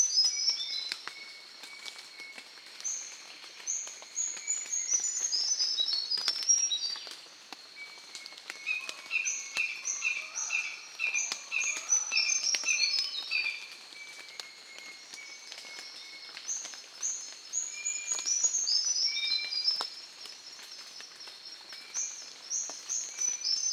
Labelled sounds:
Rufous Fantail (Rhipidura rufifrons)
- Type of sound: song